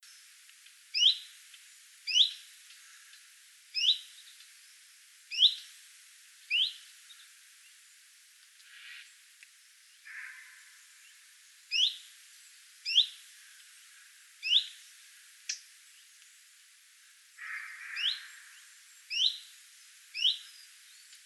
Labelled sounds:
Common Chiffchaff (Phylloscopus collybita)
- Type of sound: call
- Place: Augsburg, Siebentischwald, Nördl. Schiessplatzheide, Germany
- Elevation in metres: 500
- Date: 2014-08-28 08:30
- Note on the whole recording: in mixed forest with bushes - this is at a little heath